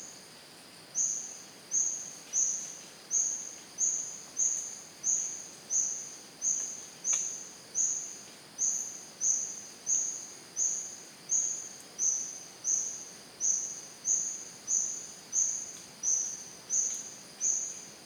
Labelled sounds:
Rufous Fantail (Rhipidura rufifrons)